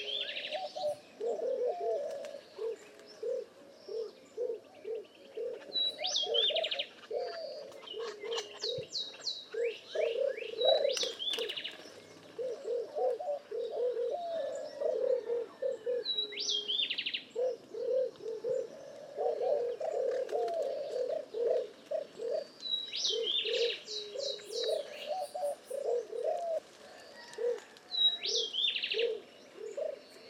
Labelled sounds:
Russet-crowned Motmot (Momotus mexicanus)